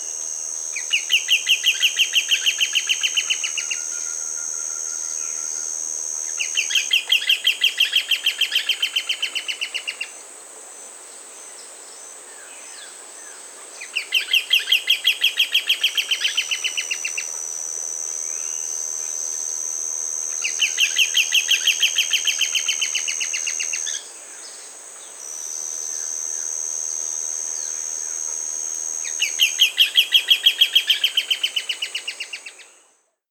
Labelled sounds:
Dusky Antbird (Cercomacroides tyrannina)
- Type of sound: song
- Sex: male
- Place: Old Gamboa Road, Panama Province, Panama
- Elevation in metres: 90
- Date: 2019-01-24 17:00